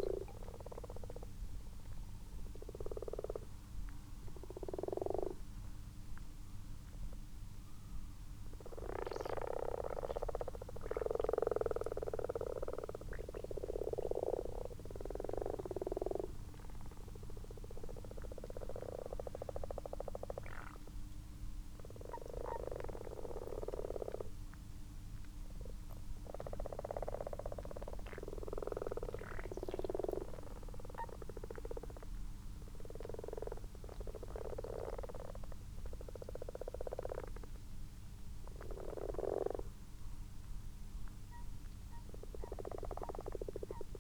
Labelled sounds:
Common Frog (Rana temporaria)
- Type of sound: advertisement call